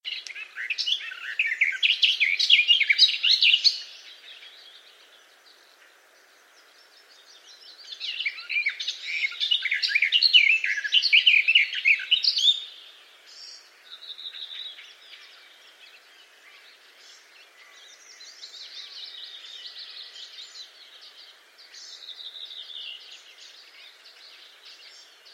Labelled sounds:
Garden Warbler (Sylvia borin)
- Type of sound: song
- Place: Straumsbukta SNI, Norway
- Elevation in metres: 10
- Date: 2013-06-27 01:00
- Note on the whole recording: Telinga PIP Stereo Small dish, Zoom H4n ab. 50 meter distance